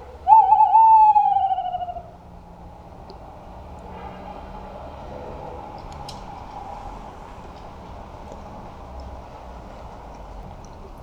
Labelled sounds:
Tawny Owl (Strix aluco)
- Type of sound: song